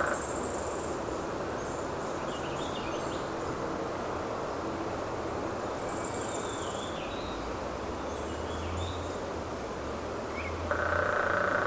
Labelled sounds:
Bronze-winged Woodpecker (Colaptes aeruginosus)
- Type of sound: call